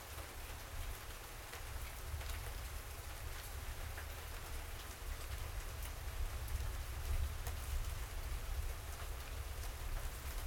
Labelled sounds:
Ameline Swiftlet (Aerodramus amelis)
- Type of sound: masl approx echo location